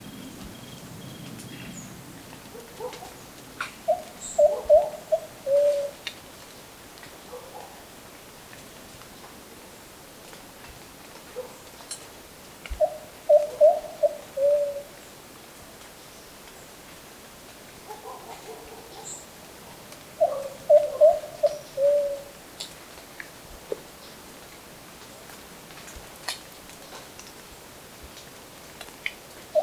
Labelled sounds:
Plumbeous Pigeon (Patagioenas plumbea)
- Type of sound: song
- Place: Santos, São Paulo, Brazil
- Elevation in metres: 1000
- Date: 2019-06-21 09:30